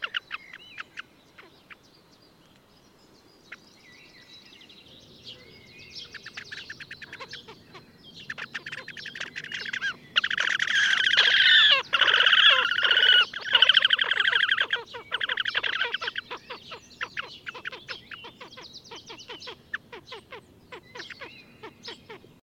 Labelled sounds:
Horned Grebe (Podiceps auritus)
- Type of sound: call